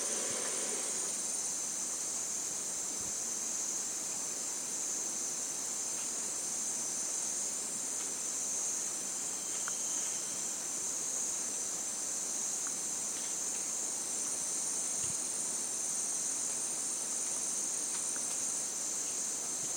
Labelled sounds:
Greater Yellow-headed Vulture (Cathartes melambrotus)
- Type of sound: call